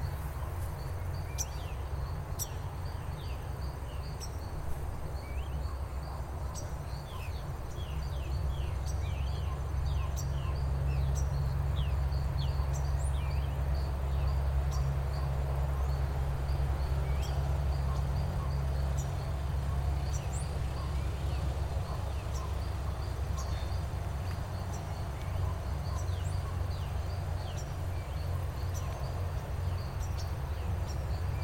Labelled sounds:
Silver-beaked Tanager (Ramphocelus carbo)
- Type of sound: call